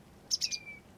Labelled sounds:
White Wagtail (Motacilla alba)
- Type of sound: call
- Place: Gmina Rydzyna (near Dąbcze), leszczyński, wielkopolskie, Poland
- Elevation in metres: 90
- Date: 2020-08-14 18:08